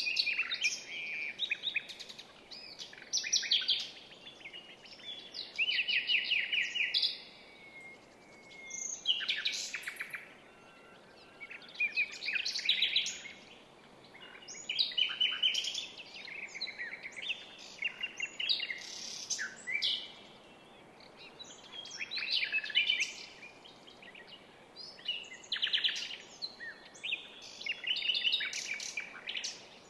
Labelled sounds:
Common Nightingale (Luscinia megarhynchos)
- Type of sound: song